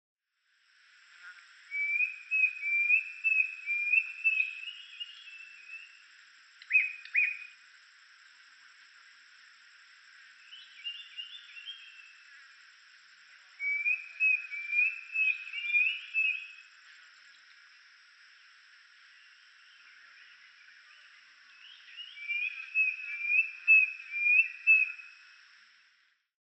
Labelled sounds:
Klaas's Cuckoo (Chrysococcyx klaas)
- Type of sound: song
- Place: Kasanka National Park, Northern Province, Zambia
- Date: 2016-09-22 17:00